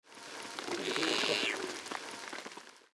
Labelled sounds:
Giant Coua (Coua gigas)
- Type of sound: call
- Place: Zombitse NP, Toliara Prov., Madagascar
- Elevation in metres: 800
- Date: 2015-11-03 16:30